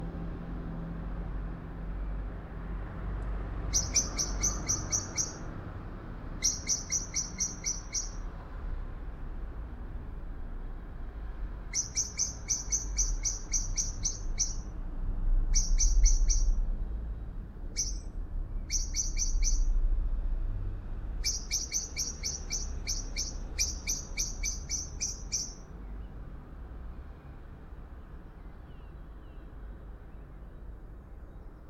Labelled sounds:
Common Blackbird (Turdus merula)
- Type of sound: alarm call
- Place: Kortrijk, West-Vlaanderen, Vlaanderen, Belgium
- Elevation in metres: 20
- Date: 2020-04-15 06:00